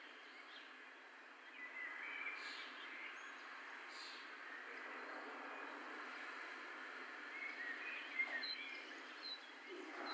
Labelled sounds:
Common Blackbird (Turdus merula)